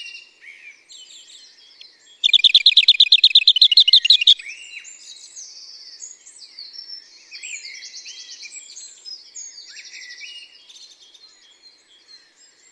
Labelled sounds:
Lesser Whitethroat (Curruca curruca)
- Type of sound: song